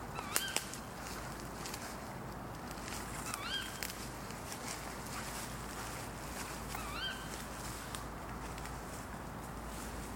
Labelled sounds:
Tawny Owl (Strix aluco)
- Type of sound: call
- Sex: female
- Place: Kraków, Kraków, małopolskie, Poland
- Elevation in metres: 20
- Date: 2015-04-19 22:00